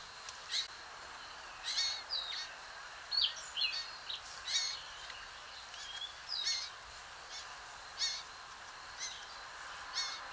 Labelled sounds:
Slaty Vireo (Vireo brevipennis)
- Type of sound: begging call, hatchling or nestling
- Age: nestling
- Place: Monte Alban, Oaxaca, Mexico
- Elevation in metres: 1900
- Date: 2022-07-15 11:47